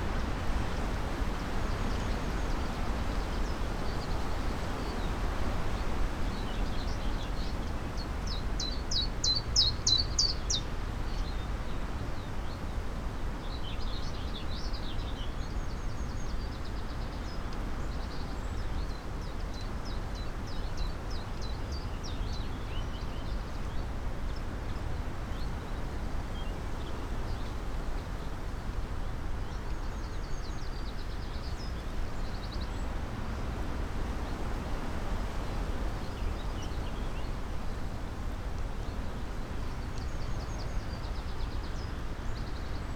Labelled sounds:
Common Chiffchaff (Phylloscopus collybita)